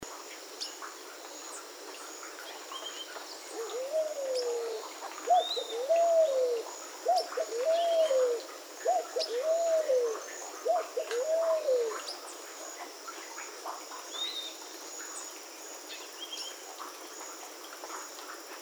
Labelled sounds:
Pale-vented Pigeon (Patagioenas cayennensis)
- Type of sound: song
- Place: Sacha Lodge, Sucumbios, Ecuador
- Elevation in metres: 250
- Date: 2009-02-21 11:55
- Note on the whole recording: Natural song from a bird sitting about 3-4 m up in the arum-shrub growth along the edge of the cocha. It gave one growl after the second song